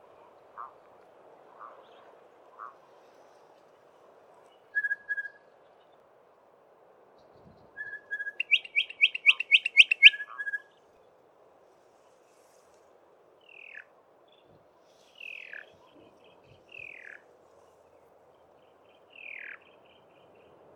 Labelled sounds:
Bokmakierie (Telophorus zeylonus)
- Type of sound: duet, song
- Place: Makana Local Municipality (near Glen Ambrose), Western District, Eastern Cape, South Africa
- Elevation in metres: 550
- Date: 2021-07-04 09:30